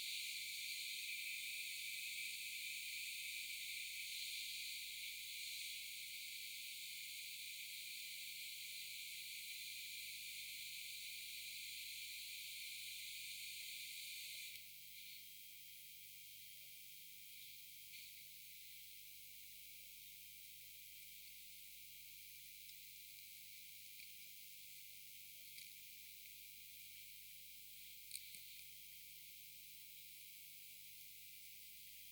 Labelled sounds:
Cyprian Plump Bush-cricket (Isophya mavromoustakisi)
- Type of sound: calling song